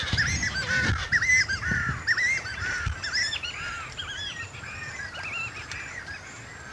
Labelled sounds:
Audubon's Shearwater (Puffinus lherminieri)
- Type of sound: flight call, nocturnal flight call, song
- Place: Long Cay, Exuma Cays, Bahamas
- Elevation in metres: 0
- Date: 2000-05-30 05:14